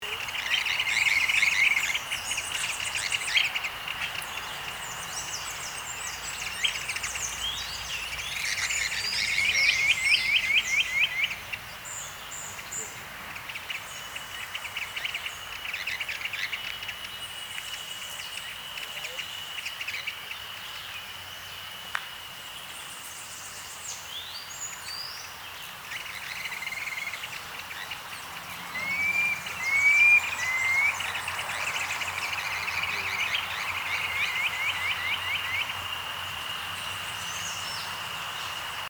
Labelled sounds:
Planalto Tyrannulet (Phyllomyias fasciatus)
- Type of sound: alarm call, call, song
- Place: PN Serra dos Orgaos, Guapimirim, Rio de Janeiro, Brazil
- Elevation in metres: 800
- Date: 2017-10-06 08:30
- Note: At least 3 individuals about 15ft above in a small tree, response to playback. Mostly chattering calls of multiple individuals starting at 0:01, 0:08, 0:14 and 0:26 and immediately following 3-note song toward end of recording